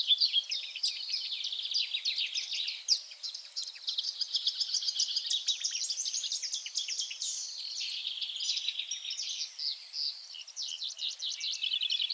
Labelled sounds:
Marsh Warbler (Acrocephalus palustris)